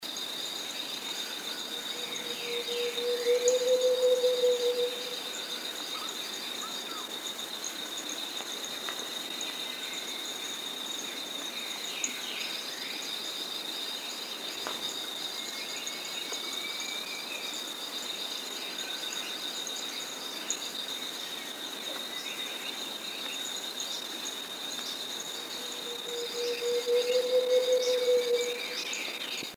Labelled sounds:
Variegated Antpitta (Grallaria varia)
- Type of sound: song
- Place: Serra do Mar State Park. Santa Virgínia, Brazil
- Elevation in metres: 900
- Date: 1998-12-31 08:40